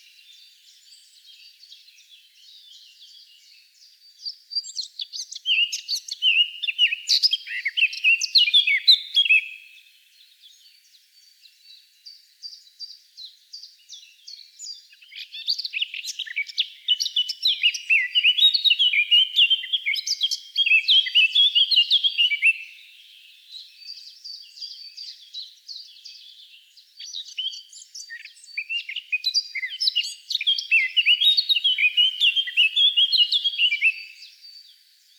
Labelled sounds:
Eurasian Blackcap (Sylvia atricapilla)
- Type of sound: song